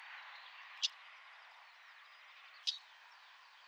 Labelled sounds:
Booted Warbler (Iduna caligata)
- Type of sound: call
- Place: Kandiküla, Tartu City, Tartu maakond, Estonia
- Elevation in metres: 60
- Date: 2020-07-06 20:00